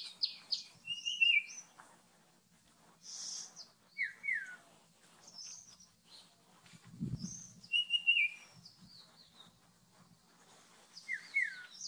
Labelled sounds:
Common Iora (Aegithina tiphia)
- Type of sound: call